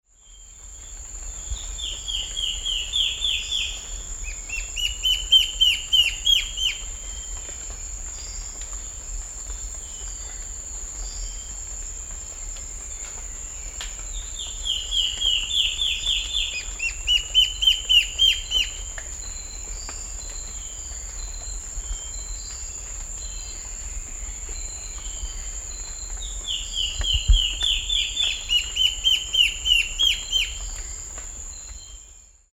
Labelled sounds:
Stub-tailed Antbird (Sipia berlepschi)
- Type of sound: duet
- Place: Esmeraldas: Playa de Oro, village and vicinity, Río Santiago, Ecuador
- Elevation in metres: 60
- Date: 1997-06-14